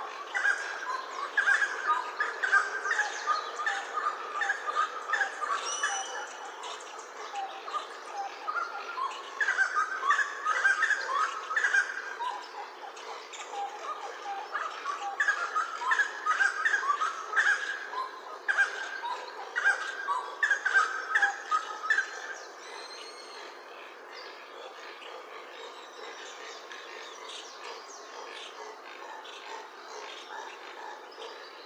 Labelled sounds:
Grey-cowled Wood Rail (Aramides cajaneus)
- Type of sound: song